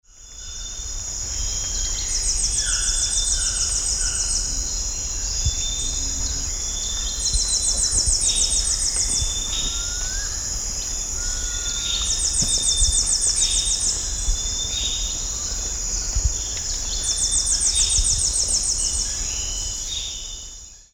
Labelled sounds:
Grey-mantled Wren (Odontorchilus branickii)
- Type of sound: song
- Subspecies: minor
- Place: Esmeraldas: Corriente Grande, Salto del Bravo, Río Bravo, Ecuador
- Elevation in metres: 300
- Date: 2001-05-28